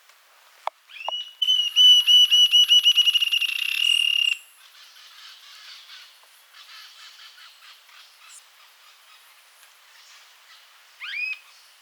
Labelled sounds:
Rufous-tailed Jacamar (Galbula ruficauda)
- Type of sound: song
- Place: Bosque de Don Gregorio, Vereda Caribabare, Tame, Arauca, Colombia
- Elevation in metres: 280
- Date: 2015-03-28 11:15